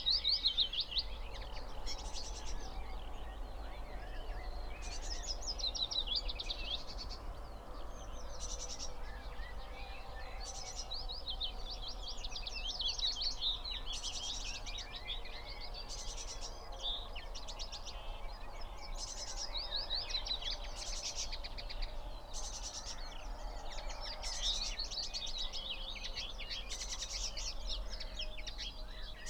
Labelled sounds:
Willow Warbler (Phylloscopus trochilus)
- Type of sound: song